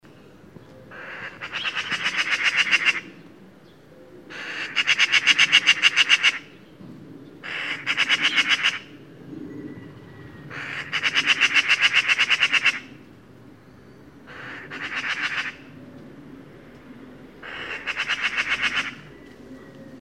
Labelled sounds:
Eurasian Magpie (Pica pica)
- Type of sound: call
- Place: San Michele e Grato, Carmagnola (Turin), Italy
- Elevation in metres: 240
- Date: 2012-10-06 12:00